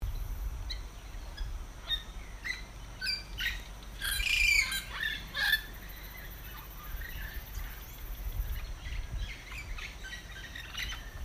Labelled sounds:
Red-lored Amazon (Amazona autumnalis)
- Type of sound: call
- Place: Hotel Castillo del Arenal, El Castillo, Costa Rica
- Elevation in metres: 600
- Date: 2016-07-27 17:30
- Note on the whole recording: About 40ft up in a tree directly above me. The very loud call of a single individual is heard at the beginning of the recording, followed by chattering of the rest of the flock of ~15-20 birds for the remainder at a lower volume